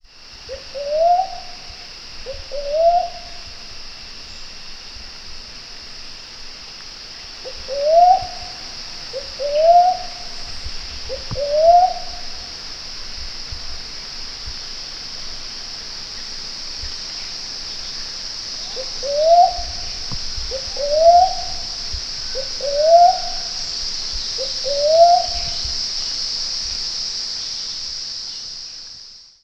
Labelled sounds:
Brown Cuckoo-Dove (Macropygia phasianella)
- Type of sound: song
- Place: Lamington National Park (near O'reilly), Queensland, Australia
- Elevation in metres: 900
- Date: 2012-12-20 07:30